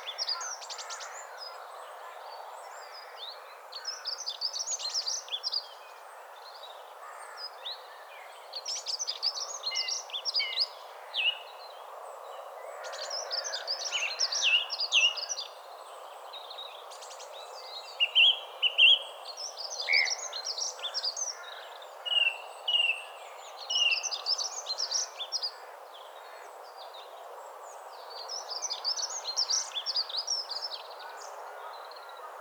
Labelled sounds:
Dunnock (Prunella modularis)
- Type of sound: song